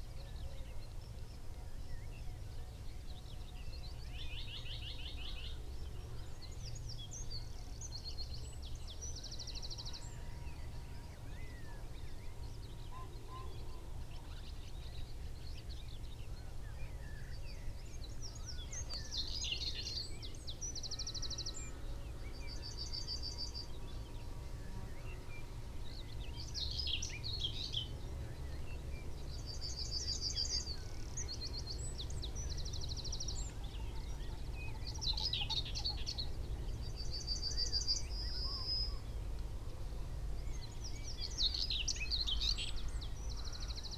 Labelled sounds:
Common Chiffchaff (Phylloscopus collybita)